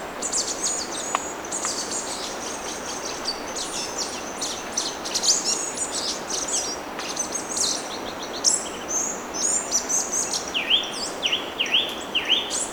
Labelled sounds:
Ochre-breasted Tanager (Chlorothraupis stolzmanni)